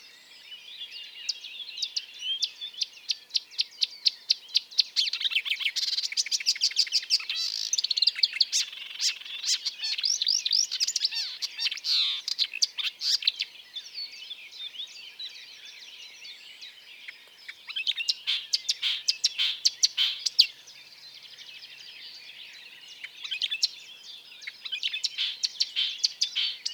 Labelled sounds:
Marsh Warbler (Acrocephalus palustris)